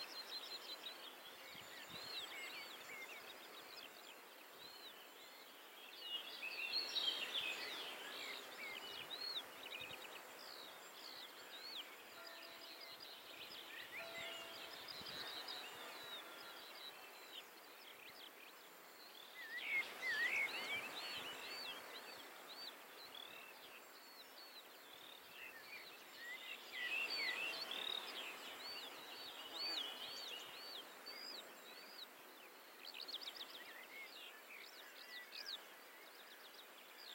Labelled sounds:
Eurasian Skylark (Alauda arvensis)
- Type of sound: song